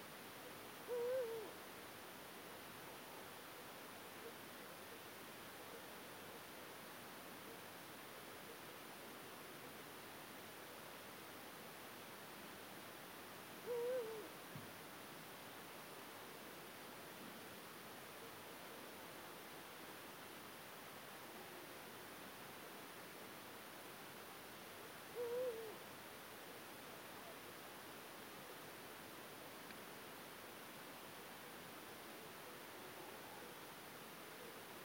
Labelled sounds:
Eurasian Eagle-Owl (Bubo bubo)
- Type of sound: song